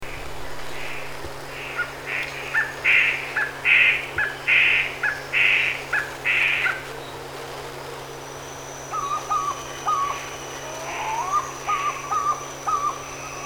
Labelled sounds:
Grey Antbird (Cercomacra cinerascens)
- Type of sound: song
- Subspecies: iterata
- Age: adult
- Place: Parauapebas, Para, Brazil
- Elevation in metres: 440
- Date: 2020-03-06 06:30